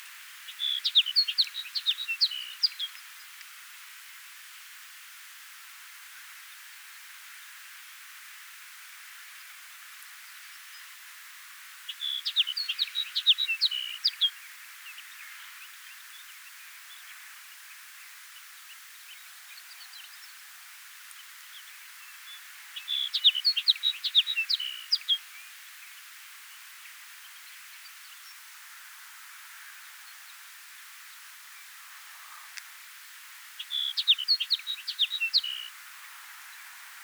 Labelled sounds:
Sagebrush Sparrow (Artemisiospiza nevadensis)
- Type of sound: song
- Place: I-82, Exit 11, Kittitas County, Washington, United States
- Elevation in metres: 650
- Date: 2022-04-15 09:26